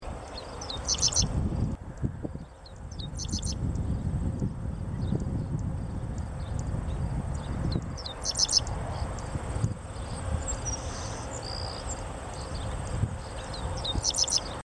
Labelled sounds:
Dickcissel (Spiza americana)
- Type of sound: song
- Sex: male
- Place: Blenheim- Stakeout Dickcissel, Canada
- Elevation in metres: 200
- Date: 2018-07-29 12:45
- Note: Male from the tall grass behind the Canadian Tire